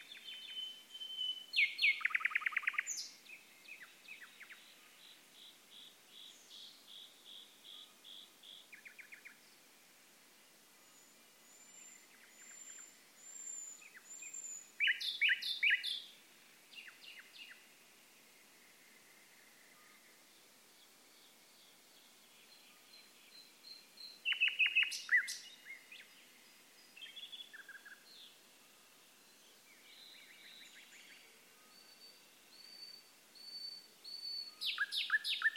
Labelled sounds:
Common Nightingale (Luscinia megarhynchos)
- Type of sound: song